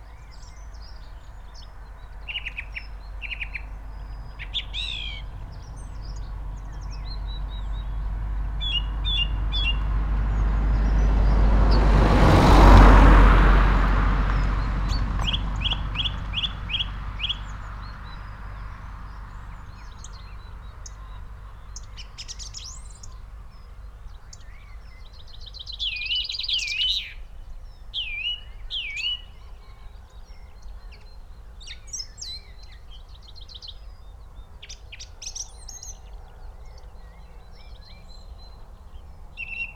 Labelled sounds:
Song Thrush (Turdus philomelos)
- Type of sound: song